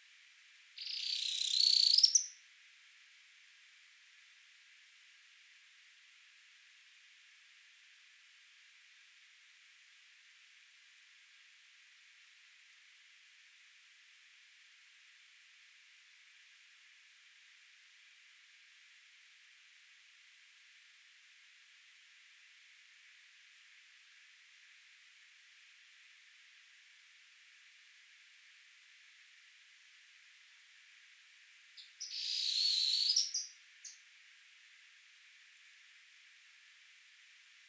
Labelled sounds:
Cream-winged Cinclodes (Cinclodes albiventris)
- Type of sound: call